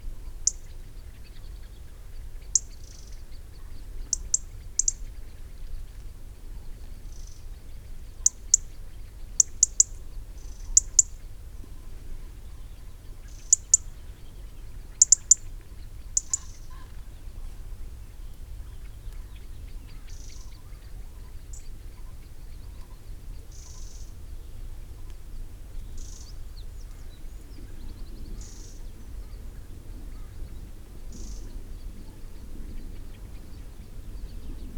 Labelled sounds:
European Robin (Erithacus rubecula)
- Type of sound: call
- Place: Ryedale District (near West Lutton), North Yorkshire, England, United Kingdom
- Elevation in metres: 100
- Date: 2011-11-05 07:33
- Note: Robin calls ... not filtered ... parabolic